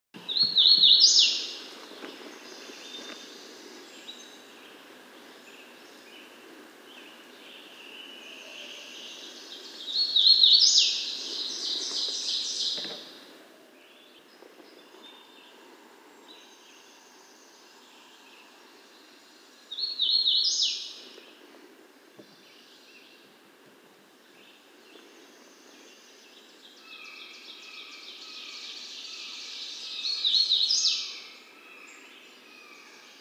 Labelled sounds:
Hooded Warbler (Setophaga citrina)
- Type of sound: song
- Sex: male, uncertain
- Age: adult
- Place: Hill Higher State Forest (near Panama), Chautauqua County, New York, United States
- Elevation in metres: 500
- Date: 2022-05-23 08:30
- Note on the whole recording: Recording was made on a fire Lane between a mature Norway Spruce Plantation and a young mixed deciduous forest Normalized to -3dB. High pass Filter used @ 250 hZ